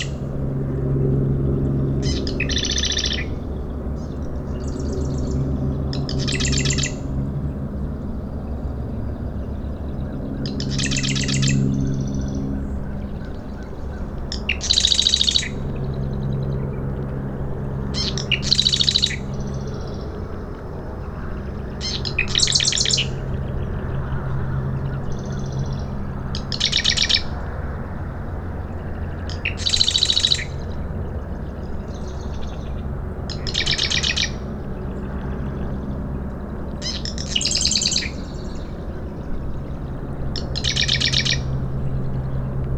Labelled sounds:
Marsh Wren (Cistothorus palustris)
- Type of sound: song